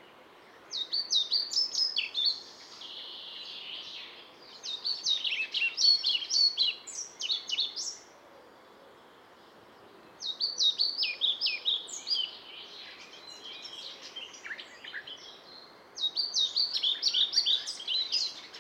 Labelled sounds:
European Pied Flycatcher (Ficedula hypoleuca)
- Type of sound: song